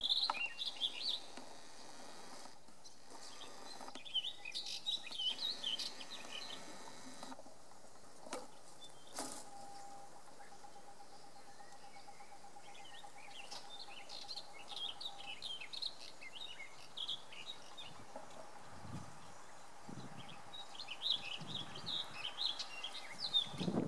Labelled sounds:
Black Wheatear (Oenanthe leucura)
- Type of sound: song
- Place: Terra Alta (near La Pobla de Massaluca), Tarragona, Catalonia, Spain
- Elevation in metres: 130
- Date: 2017-05-17 11:00